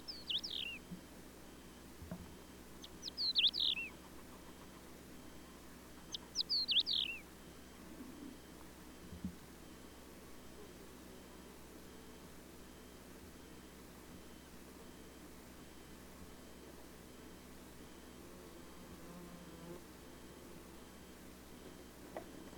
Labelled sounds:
Hume's Short-toed Lark (Calandrella acutirostris)
- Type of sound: song